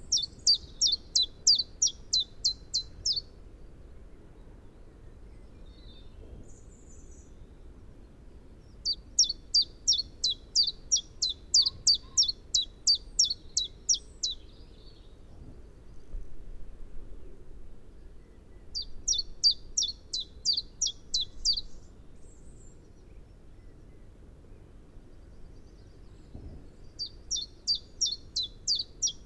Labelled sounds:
Common Chiffchaff (Phylloscopus collybita)
- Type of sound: song